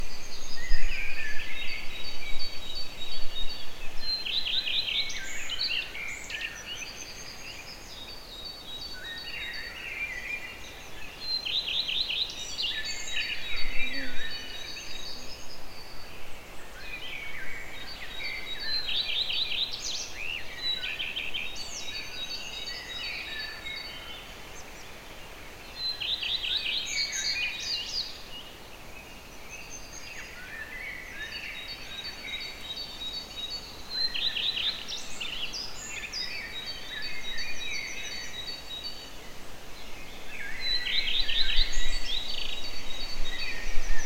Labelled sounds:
Common Redstart (Phoenicurus phoenicurus)
- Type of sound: song
- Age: adult
- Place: Dubrava, Brescki rajon, Brest Region, Belarus
- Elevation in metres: 160
- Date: 2021-05-20 05:00